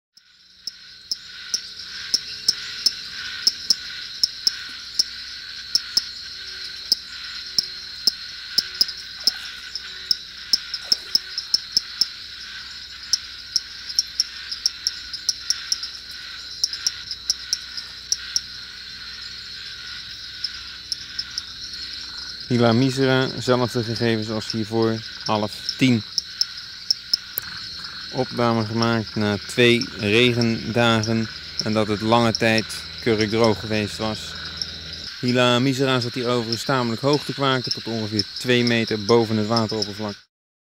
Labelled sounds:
Pallid Dwarf Treefrog (Dendropsophus minusculus)
- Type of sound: kilometer south of Paranam ?
- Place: Para, langs de Afobakaweg, 2 kilometer south of Paranam, Suriname
- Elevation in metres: 2
- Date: 1975-05-02 21:30
- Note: The mentioned species on the tape by Hoogmoed deviates from the index: the index has been used for the registration ID by Hoogmoed: Hyla miniscula